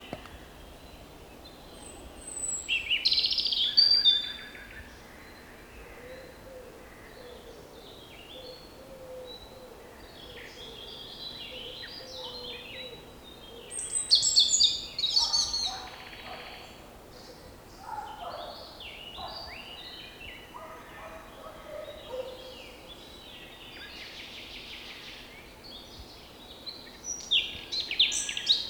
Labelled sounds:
Eurasian Blackcap (Sylvia atricapilla)
- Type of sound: mimicry/imitation, song
- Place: Suzzara, Provincia di Mantova, Lombardia, Italy
- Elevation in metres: 20
- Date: 2021-05-09 08:00
- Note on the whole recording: Mixed forest of young reforestation. Identified as Blackcap, thanks to some typical phrasing. Well spaced stanzas and perfect imitation of Nightingale, plus imitation of Blackbird and Great Tit. I had never heard a Blackcap utter such short and spaced sentences